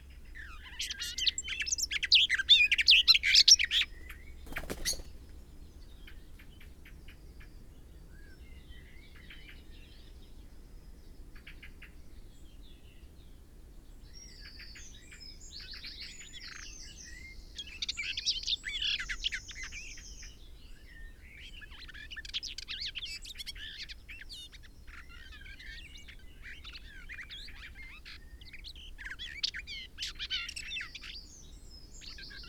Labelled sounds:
Garden Warbler (Sylvia borin)
- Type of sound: song